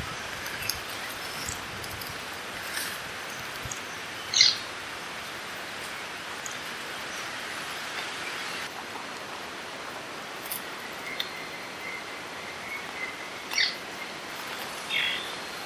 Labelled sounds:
White-bearded Manakin (Manacus manacus)
- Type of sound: call